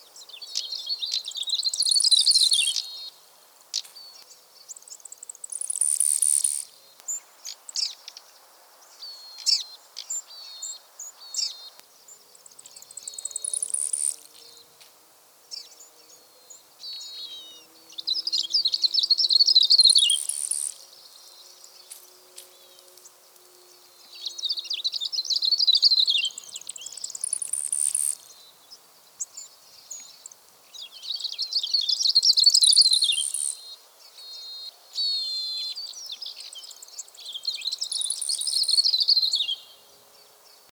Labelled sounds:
Yellow Bishop (Euplectes capensis)
- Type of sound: song
- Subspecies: capensis
- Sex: male
- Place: St Lowry's Pass, Western Cape, South Africa
- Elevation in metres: 500
- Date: 2019-10-19 08:59